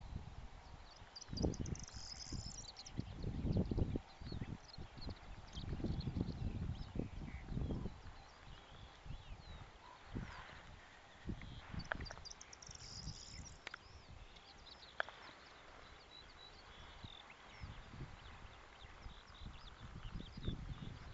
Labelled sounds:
Corn Bunting (Emberiza calandra)
- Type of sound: song
- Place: Cheboksarskiy rayon, Chuvashia, Russian Federation
- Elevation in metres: 80
- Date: 2013-05-22 10:30